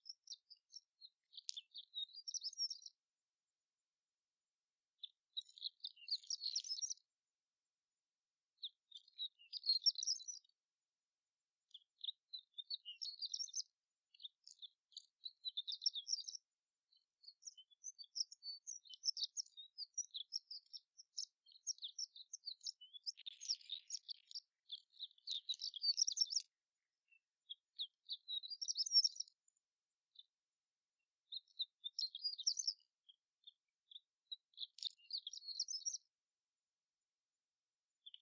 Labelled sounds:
Horned Lark (Eremophila alpestris)
- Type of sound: song